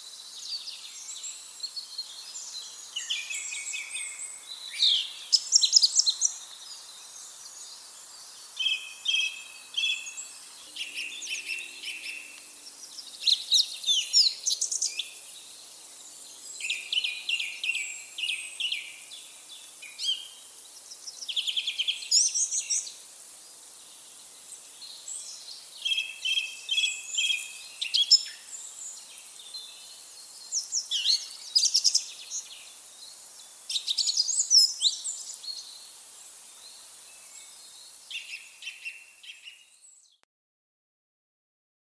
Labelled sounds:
Song Thrush (Turdus philomelos)
- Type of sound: song